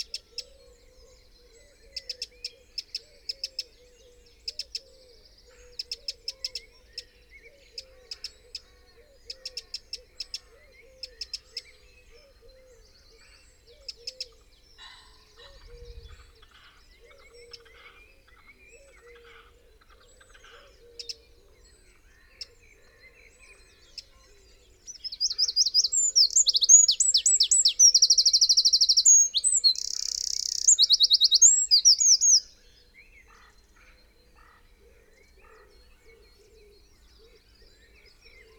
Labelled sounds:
Eurasian Wren (Troglodytes troglodytes)